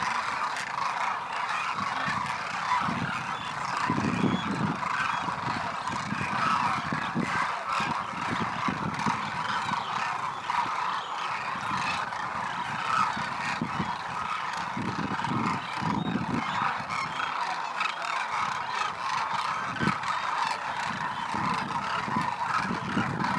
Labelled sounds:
Demoiselle Crane (Grus virgo)
- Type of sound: call